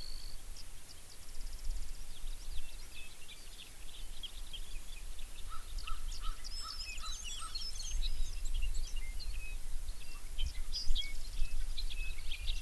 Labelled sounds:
Bobolink (Dolichonyx oryzivorus)
- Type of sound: song